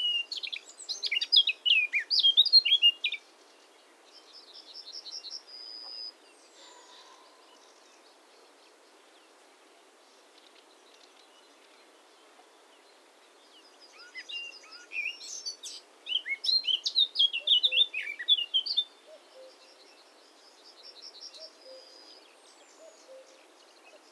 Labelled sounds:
Eurasian Blackcap (Sylvia atricapilla)
- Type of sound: song